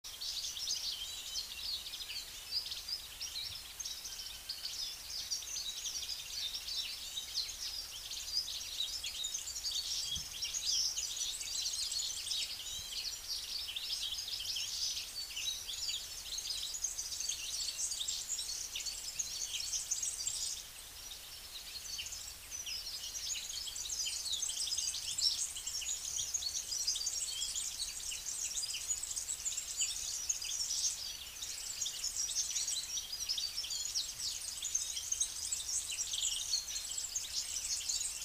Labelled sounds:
European Serin (Serinus serinus)
- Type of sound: call, song
- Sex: female, male
- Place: arroyo algarbe, hinojos, huelva, andalucía, Spain
- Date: 2016-01-14